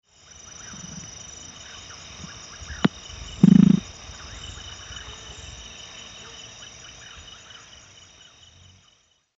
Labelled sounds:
White-winged Nightjar (Eleothreptus candicans)
- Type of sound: song
- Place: Mbaracayú, Canindeyu, Paraguay
- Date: 2000-12-10